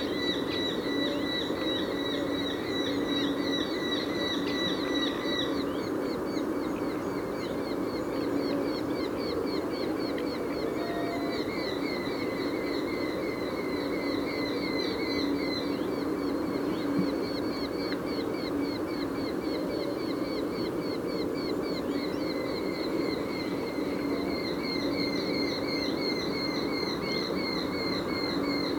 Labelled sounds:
Eurasian Hobby (Falco subbuteo)
- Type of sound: begging call